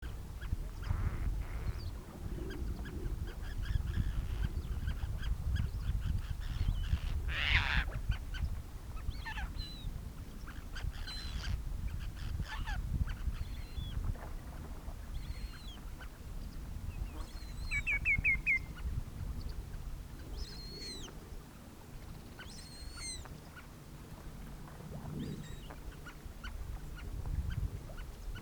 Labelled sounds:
Caspian Tern (Hydroprogne caspia)
- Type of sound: flight call
- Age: adult, juvenile
- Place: Tonya Avangardnaya, Kamyzyaksky District, Astrakhan Oblast, Russian Federation
- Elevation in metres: -30
- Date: 2023-09-09 08:00